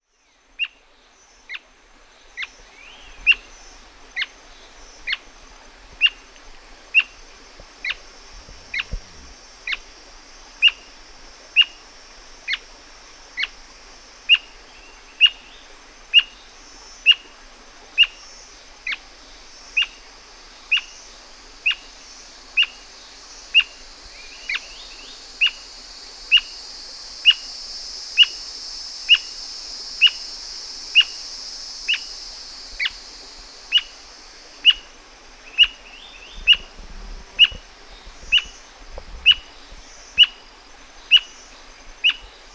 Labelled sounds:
Brasilia Tapaculo (Scytalopus novacapitalis)
- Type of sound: song
- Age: adult
- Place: Fazenda Água Limpa, Brasilia, Distrito Federal, Brazil
- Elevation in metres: 1100
- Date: 2019-12-29 13:30